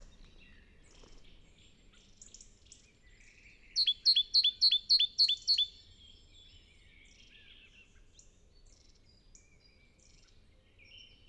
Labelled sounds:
Great Tit (Parus major)
- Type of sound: song
- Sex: male
- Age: adult
- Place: Burgohondo - el Tiemblo - Cebreros (Valle del Alberche y Tierra de Pinares) (near La Rinconada), Ávila, Castilla y León, Spain
- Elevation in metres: 750
- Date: 2022-03-09 18:30
- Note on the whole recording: Bird perched on a Populus alba and flying away. Same bird that XC707708